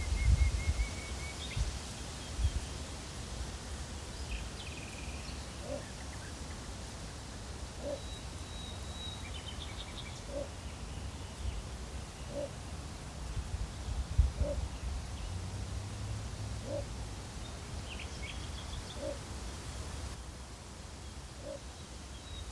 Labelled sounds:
Little Bittern (Ixobrychus minutus)
- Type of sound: call